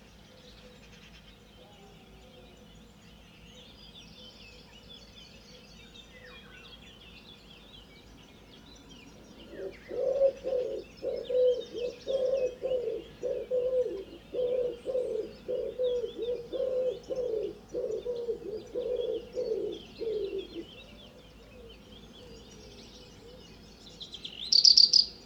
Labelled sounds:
Common Wood Pigeon (Columba palumbus)
- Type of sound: song